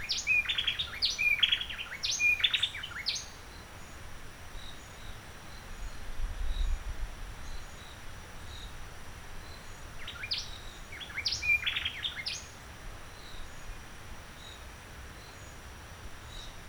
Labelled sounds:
Bay Wren (Cantorchilus nigricapillus)